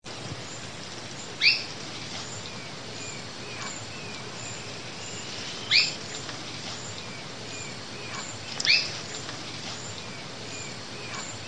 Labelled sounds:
Stripe-necked Tody-Tyrant (Hemitriccus striaticollis)
- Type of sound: call, subsong
- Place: Finca San Jorge, Morelia/Caquetá, Colombia
- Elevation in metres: 240
- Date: 2020-03-13 07:00